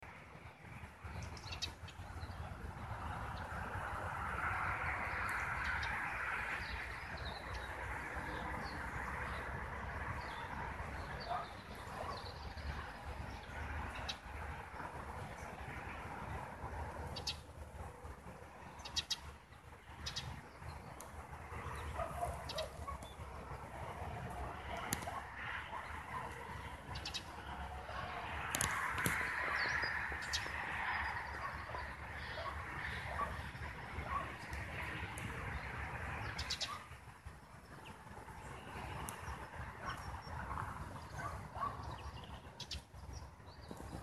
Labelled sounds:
Eurasian Tree Sparrow (Passer montanus)
- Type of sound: call
- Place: El Vallès Oriental (near La Roca del Vallès), Barcelona, Catalunya, Spain
- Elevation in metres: 110
- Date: 2016-11-24 11:00